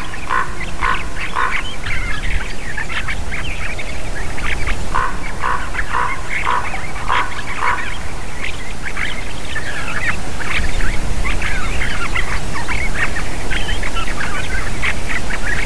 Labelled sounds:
Fieldfare (Turdus pilaris)
- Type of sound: song